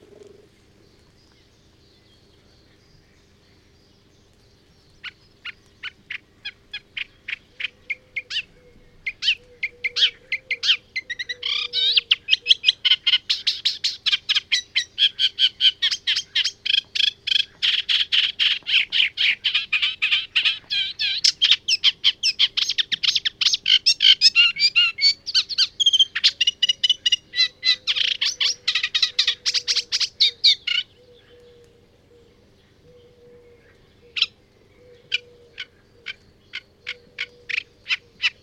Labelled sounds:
Eurasian Reed Warbler (Acrocephalus scirpaceus)
- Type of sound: song